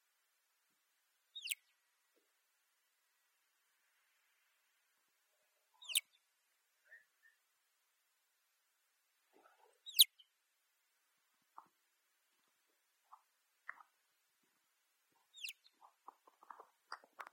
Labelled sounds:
Alpine Chough (Pyrrhocorax graculus)
- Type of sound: call